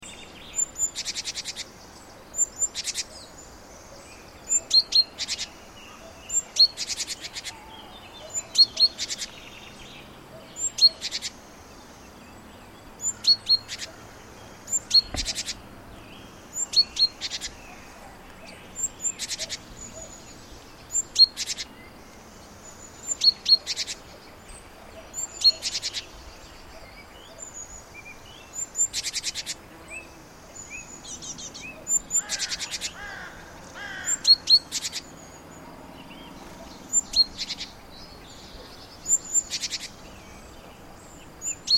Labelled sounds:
Great Tit (Parus major)
- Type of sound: call
- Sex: male
- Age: adult
- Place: Sisalde, Ames, A Coruña, Galicia, Spain
- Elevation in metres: 30
- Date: 2021-06-13 08:30